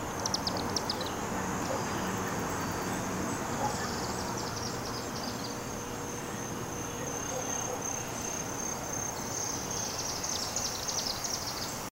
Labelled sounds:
Chimney Swift (Chaetura pelagica)
- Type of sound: call